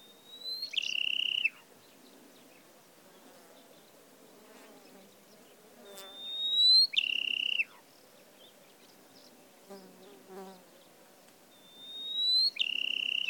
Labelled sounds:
African Rock Pipit (Anthus crenatus)
- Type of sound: song